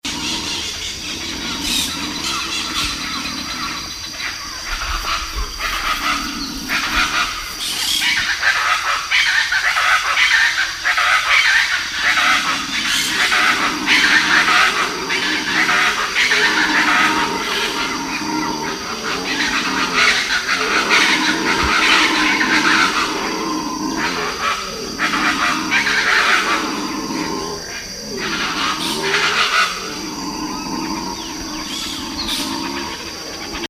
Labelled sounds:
Chaco Chachalaca (Ortalis canicollis)
- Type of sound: call
- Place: Parque Nacional Chaco, Chaco, Argentina
- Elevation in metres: 80
- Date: 2016-11-09 09:30
- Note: Sounded like a group of birds calling from about 25ft up in dense wet Chaco gallery forest. Amplified with Audacity